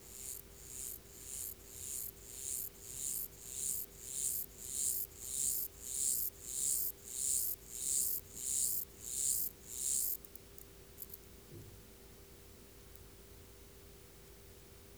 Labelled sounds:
Mottled Grasshopper (Myrmeleotettix maculatus)